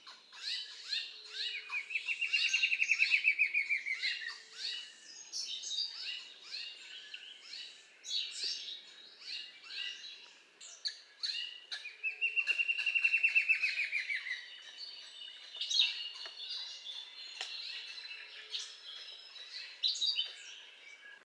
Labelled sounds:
Ivory-billed Woodcreeper (Xiphorhynchus flavigaster)
- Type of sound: song